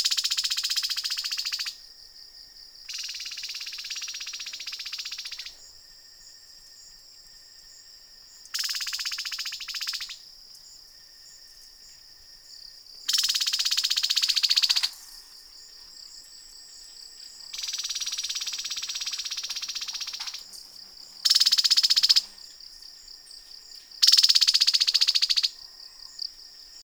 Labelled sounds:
Grey-bellied Antbird (Ammonastes pelzelni)
- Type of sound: call